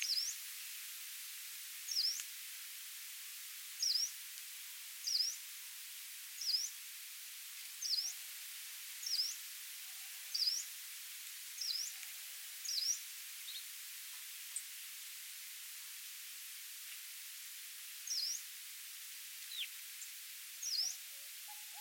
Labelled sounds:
Yellow-browed Warbler (Phylloscopus inornatus)
- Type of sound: call
- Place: Batshireet, Khentii, Mongolia
- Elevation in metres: 1100
- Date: 2016-06-08 18:00